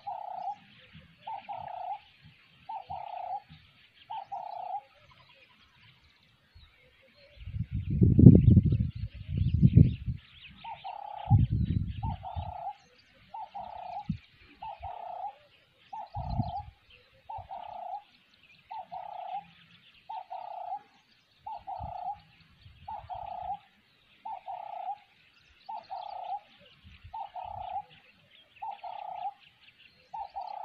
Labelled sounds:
Ring-necked Dove (Streptopelia capicola)
- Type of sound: song